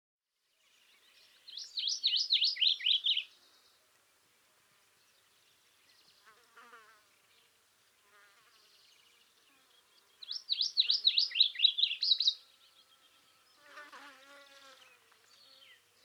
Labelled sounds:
Southern Yellowthroat (Geothlypis velata)
- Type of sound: song
- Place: Miramar east side, Córdoba, Argentina
- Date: 2013-10-27 10:00